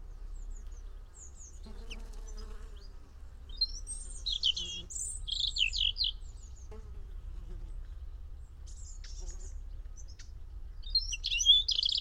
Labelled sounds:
European Robin (Erithacus rubecula)
- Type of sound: song